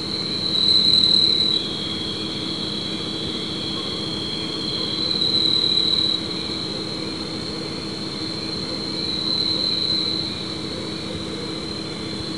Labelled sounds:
Cinnamon Screech Owl (Megascops petersoni)
- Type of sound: song